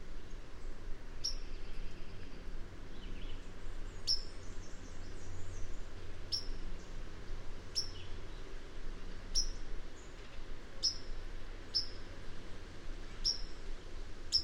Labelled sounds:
White-throated Sparrow (Zonotrichia albicollis)